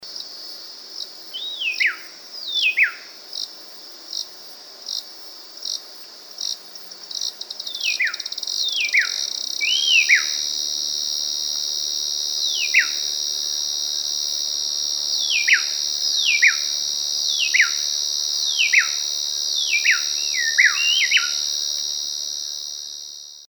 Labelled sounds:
Moustached Wren (Pheugopedius genibarbis)
- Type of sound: song
- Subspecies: genibarbis
- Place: N of Esplanada, Bahia, Brazil
- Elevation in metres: 140
- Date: 2004-03-17 16:02
- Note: BR-101 highway, km 20. Fragment of humid forest